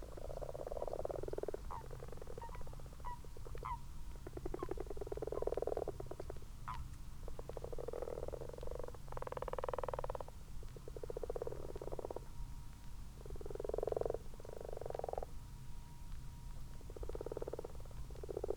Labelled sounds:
Common Frog (Rana temporaria)
- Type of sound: advertisement call